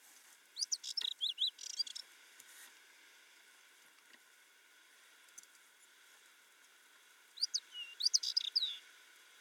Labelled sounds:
Spectacled Warbler (Curruca conspicillata)
- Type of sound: song
- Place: Saintes-Maries-de-la-Mer, Bouches-du-Rhône, Provence-Alpes-Côte d'Azur, France
- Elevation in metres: 0
- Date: 2021-05-20 15:00